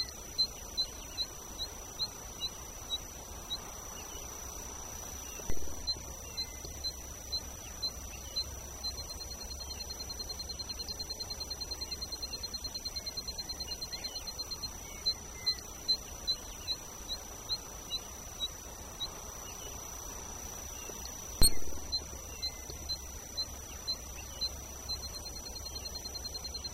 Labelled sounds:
Dwarf Tinamou (Taoniscus nanus)
- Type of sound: song